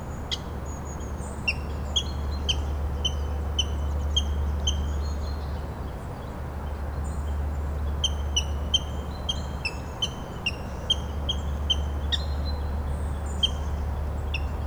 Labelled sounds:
Water Rail (Rallus aquaticus)
- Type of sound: call
- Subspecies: aquaticus
- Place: Ligeti park (near Vác), Vác District, Pest County, Hungary
- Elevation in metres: 100
- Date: 2014-10-25 09:20
- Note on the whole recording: Not modified. Mature gallery forest along the Danube, from the boardwalk